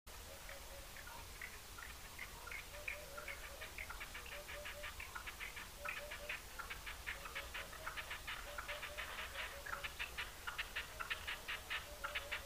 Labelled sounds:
Red-legged Partridge (Alectoris rufa)
- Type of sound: song
- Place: la lantejuela, sevilla, andalucía, Spain
- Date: 2016-04-07